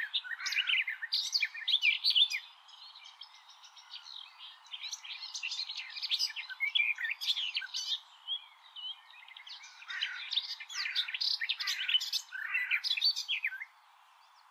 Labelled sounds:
Garden Warbler (Sylvia borin)
- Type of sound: song